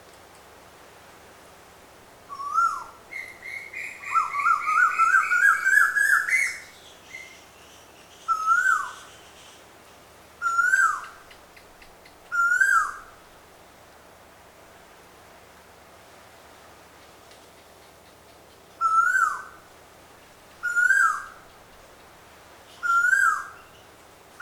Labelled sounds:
Asian Koel (Eudynamys scolopaceus)
- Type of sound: call